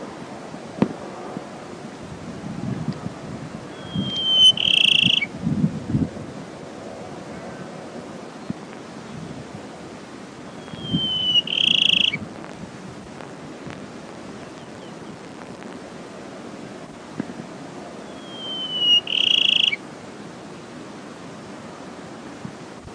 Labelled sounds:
African Rock Pipit (Anthus crenatus)
- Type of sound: song